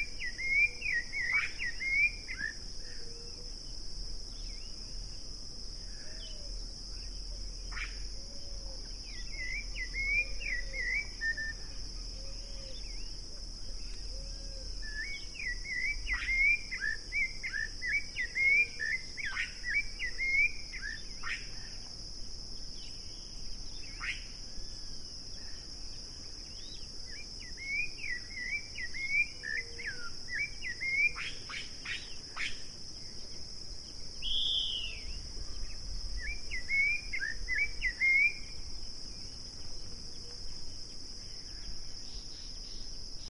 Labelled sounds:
Pale-breasted Thrush (Turdus leucomelas)
- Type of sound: song